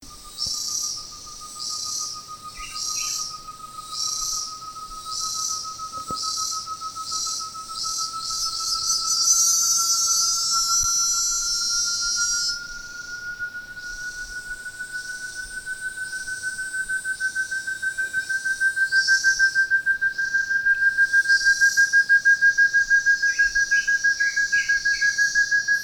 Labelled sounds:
Cryptic Antthrush (Chamaeza meruloides)
- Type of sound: song
- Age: adult
- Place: Itatiaia National Park, Rio de Janeiro, Brazil
- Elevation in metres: 1700
- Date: 2021-09-25 11:32